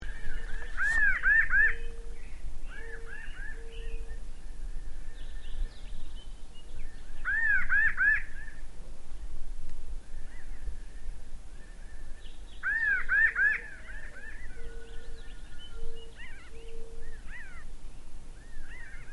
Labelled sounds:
Pinyon Jay (Gymnorhinus cyanocephalus)
- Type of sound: song
- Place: United States Austin city cemetery, Lander Cty, Nevada, United States
- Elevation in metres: 1950
- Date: 2012-06-16 04:57